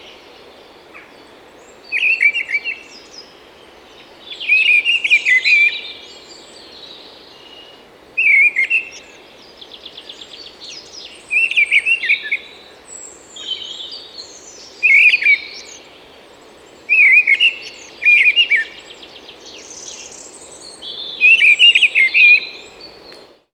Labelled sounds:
Mistle Thrush (Turdus viscivorus)
- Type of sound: song